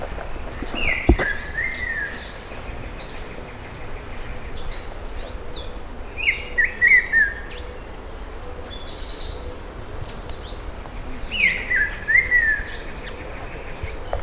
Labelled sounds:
Black-throated Grosbeak (Saltator fuliginosus)
- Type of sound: song
- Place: Angra dos Reis, Angra dos Reis, Rio de Janeiro, Brazil
- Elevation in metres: 20
- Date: 2016-12-20 07:30